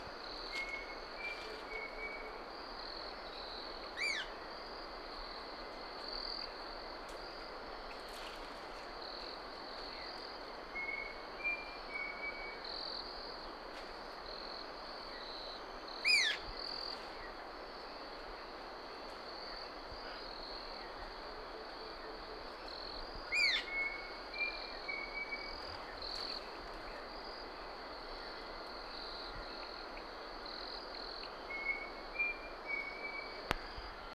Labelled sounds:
Pavonine Cuckoo (Dromococcyx pavoninus)
- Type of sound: song
- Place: Canaã dos Carajás, State of Pará, Brazil
- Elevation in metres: 650
- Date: 2019-09-23 07:08